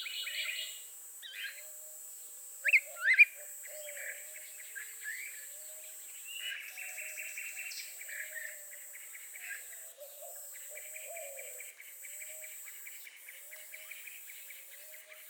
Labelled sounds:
Yellow Grosbeak (Pheucticus chrysopeplus)
- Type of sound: song